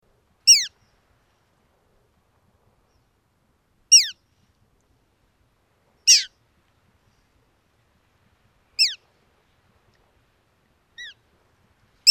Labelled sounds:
Stout-billed Cinclodes (Cinclodes excelsior)
- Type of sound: call
- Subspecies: excelsior
- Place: Papallacta Pass, Napo, Ecuador
- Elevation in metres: 3800
- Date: 2010-06-30 11:30